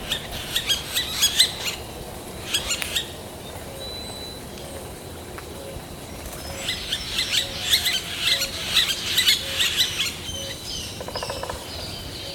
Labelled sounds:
Yellow-fronted Woodpecker (Melanerpes flavifrons)